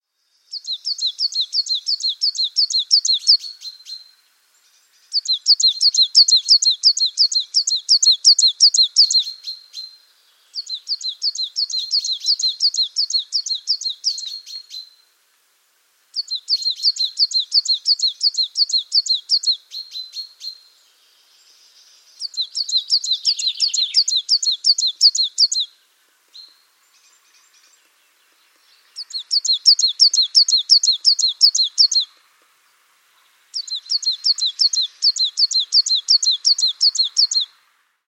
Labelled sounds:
Coal Tit (Periparus ater)
- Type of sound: song
- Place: Levanger, Nord-Trøndelag, Norway
- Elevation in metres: 170
- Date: 2017-04-29 14:00